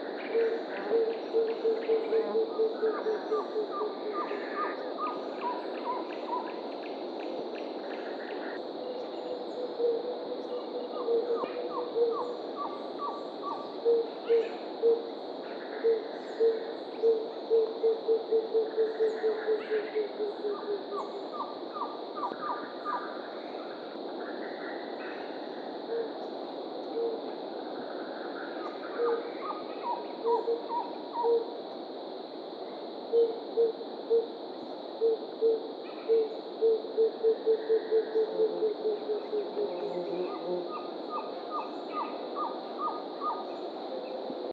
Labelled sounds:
Tambourine Dove (Turtur tympanistria)
- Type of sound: song